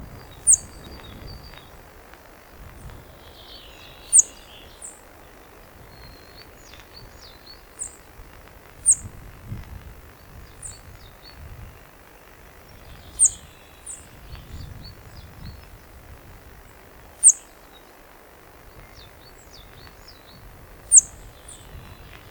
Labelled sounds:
Rock Bunting (Emberiza cia)
- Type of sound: call
- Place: Akseki NP, Antalya Province, Turkey
- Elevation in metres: 700
- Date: 2015-06-05 07:00